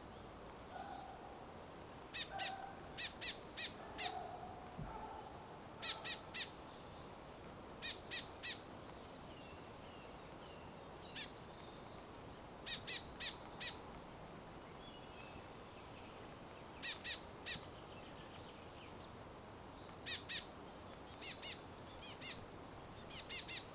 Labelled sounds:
Caspian Tit (Poecile hyrcanus)
- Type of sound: call